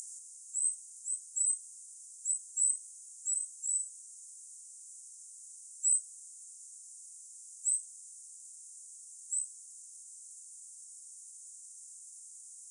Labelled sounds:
Goldcrest (Regulus regulus)
- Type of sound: call
- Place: Siebentischwald, Augsburg, Bavarian Swabia, Bavaria(katta 1), Germany
- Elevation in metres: 500
- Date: 2016-02-09 15:00